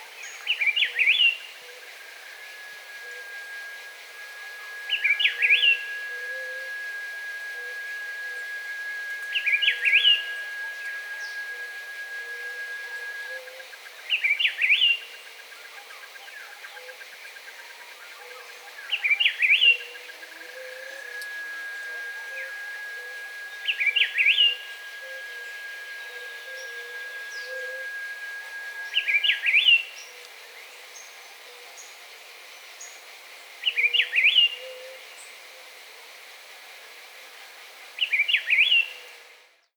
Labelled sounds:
Rufous-browed Peppershrike (Cyclarhis gujanensis)
- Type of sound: song
- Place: Mana Dulce, Cundinamarca, Colombia
- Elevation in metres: 380
- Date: 2020-03-22 10:00
- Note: same ind. as XC537289